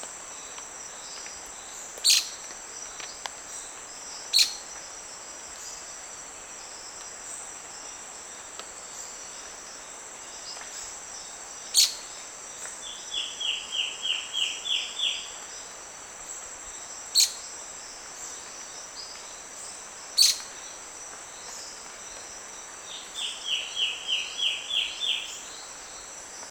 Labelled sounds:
Stub-tailed Antbird (Sipia berlepschi)